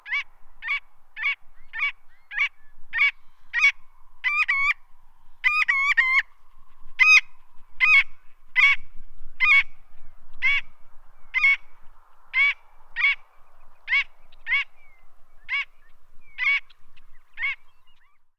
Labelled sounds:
Marbled Godwit (Limosa fedoa)
- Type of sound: call
- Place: Freezeout Lake WMA, Fairfield, Montana, United States
- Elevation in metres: 1645
- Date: 2008-06-23 17:32
- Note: Road noise filtered out